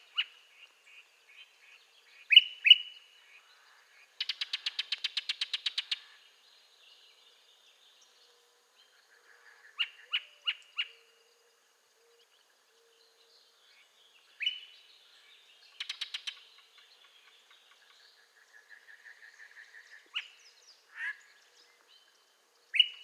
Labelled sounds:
Yellow-breasted Chat (Icteria virens)
- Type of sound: song